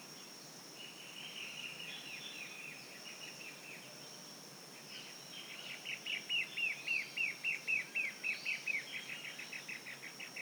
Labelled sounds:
Silvery-flanked Antwren (Myrmotherula luctuosa)